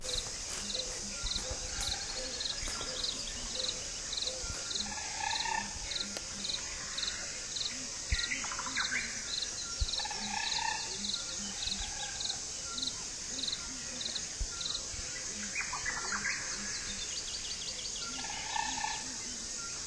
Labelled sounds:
African Broadbill (Smithornis capensis)
- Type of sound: song
- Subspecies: cryptoleucus
- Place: Cheringoma, Sofala, Mozambique
- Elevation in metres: 260
- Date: 2011-01-04 05:20